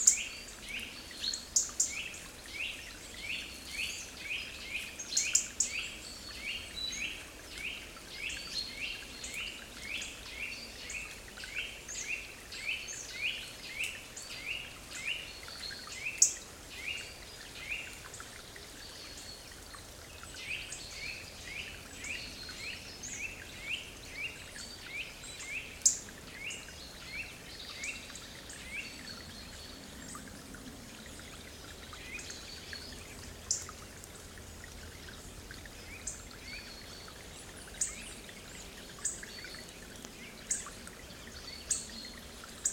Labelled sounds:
Hawfinch (Coccothraustes coccothraustes)